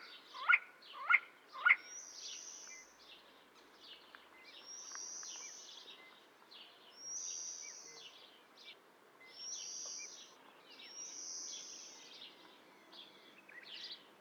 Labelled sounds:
See-see Partridge (Ammoperdix griseogularis)
- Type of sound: song